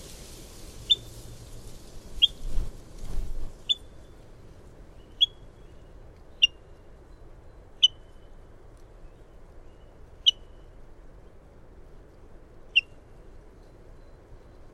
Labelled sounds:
Little Grebe (Tachybaptus ruficollis)